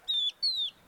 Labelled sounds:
Crested Lark (Galerida cristata)
- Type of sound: call
- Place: السليل, Muscat Governorate, Oman
- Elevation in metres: 260
- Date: 2019-11-12 09:20
- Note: Along the highway 17 Bird calling as it flies Recording equipment: Seenheizer ME66 ZOOM H5 Editing: +6 dB, HP Filter 1000hz, -6db